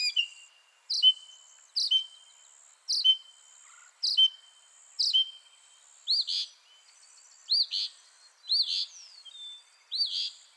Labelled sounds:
Northern Mockingbird (Mimus polyglottos)
- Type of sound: song